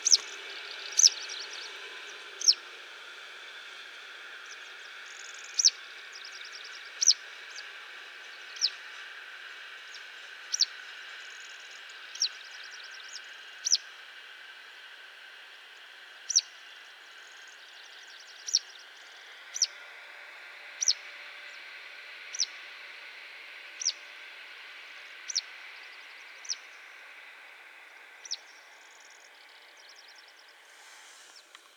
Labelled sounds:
Citrine Wagtail (Motacilla citreola)
- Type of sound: flight call
- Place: Slyudyansky District, Irkutsk Oblast, Russian Federation
- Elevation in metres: 460
- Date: 2019-06-27 18:00